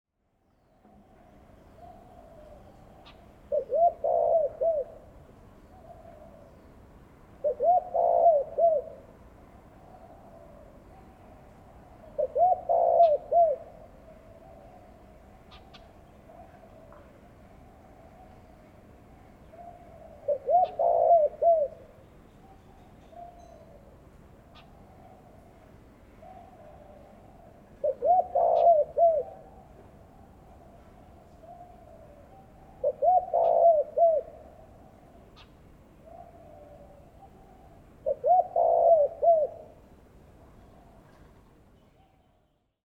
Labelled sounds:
Spotted Dove (Spilopelia chinensis)
- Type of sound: song
- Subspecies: chinensis
- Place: Tianlin Community, Shanghai, China
- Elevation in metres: 0
- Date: 2022-06-06 05:42
- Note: Sony PCM-D10 as a birdsong monitor 4-note phrases